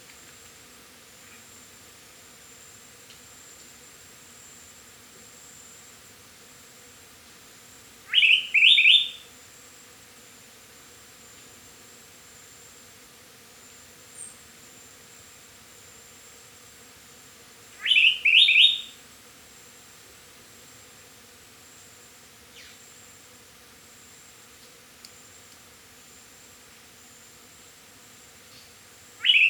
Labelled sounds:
Helmeted Manakin (Antilophia galeata)
- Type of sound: song